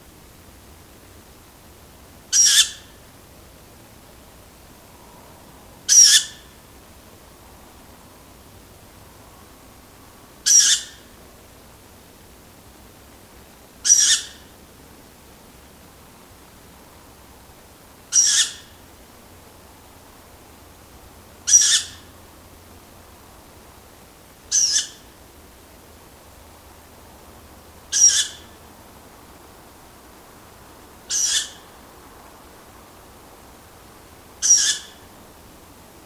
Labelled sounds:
Tawny Owl (Strix aluco)
- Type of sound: begging call